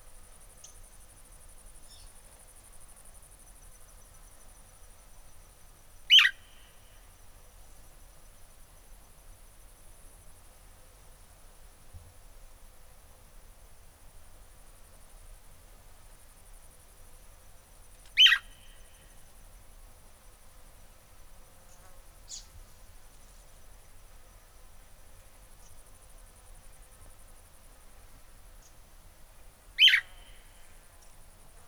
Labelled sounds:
Small-headed Elaenia (Elaenia sordida)
- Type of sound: song